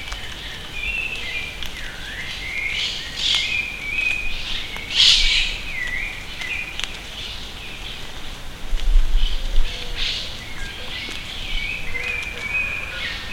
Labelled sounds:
Rufous-bellied Thrush (Turdus rufiventris)
- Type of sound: song